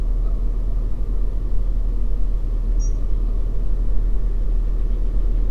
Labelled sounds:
Spotted Flycatcher (Muscicapa striata)
- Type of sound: nocturnal flight call
- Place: Rosslare Harbour, Wexford, County Wexford, Ireland
- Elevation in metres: 20
- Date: 2023-09-08 00:00